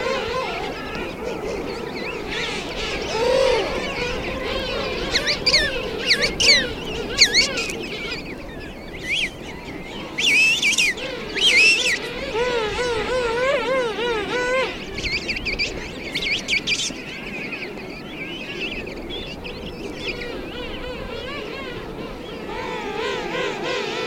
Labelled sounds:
King Penguin (Aptenodytes patagonicus)